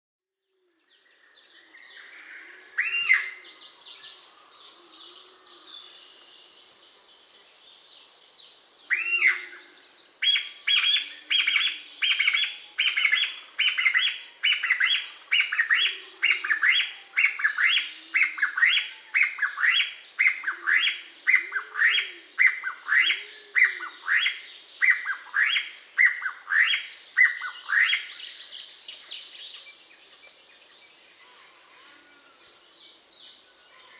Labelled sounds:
Chinese Bamboo Partridge (Bambusicola thoracicus)
- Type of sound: call, song
- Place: Tairo-Ike, Miyakejima, Japan
- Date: 2015-05-22 7:00